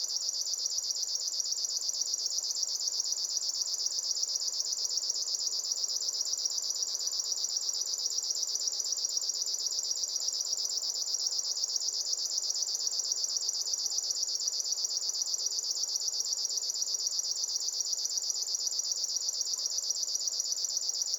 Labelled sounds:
River Warbler (Locustella fluviatilis)
- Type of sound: song